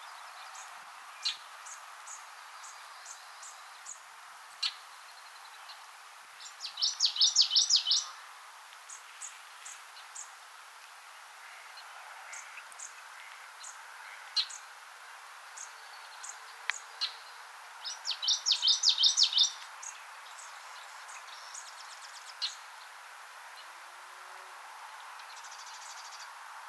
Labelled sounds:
Common Yellowthroat (Geothlypis trichas)
- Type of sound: song